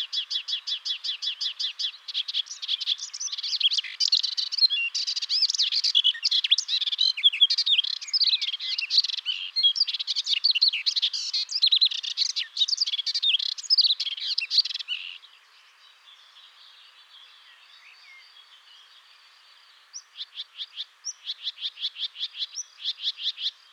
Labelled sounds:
Melodious Warbler (Hippolais polyglotta)
- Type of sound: song